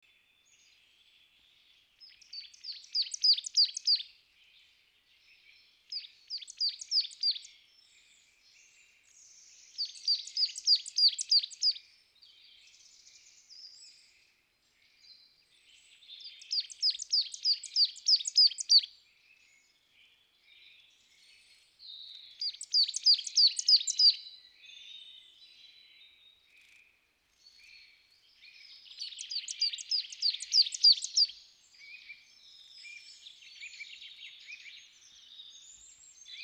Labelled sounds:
Marsh Tit (Poecile palustris)
- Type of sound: song
- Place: Forêt Domaniale de Rambouillet (near Saint-Léger-en-Yvelines), Yvelines, Île-de-France, France
- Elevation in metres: 160
- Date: 1993-03-12 09:30